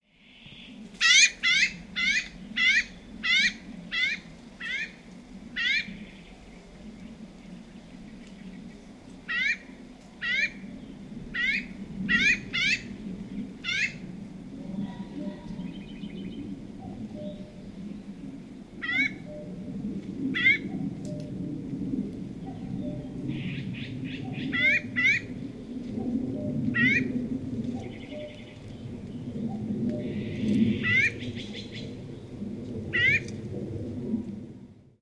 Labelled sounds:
Azure-winged Magpie (Cyanopica cyanus)
- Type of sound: call
- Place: Muraviovka Park, Russian Federation
- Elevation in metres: 120
- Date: 2016-05-31 17:00